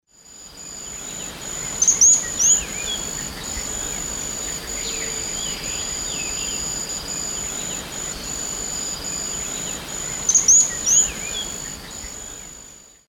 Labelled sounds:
Ecuadorian Piculet (Picumnus sclateri)
- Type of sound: song
- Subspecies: sclateri
- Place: Loja: Macará-Zapotillo road, Ecuador
- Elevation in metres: 500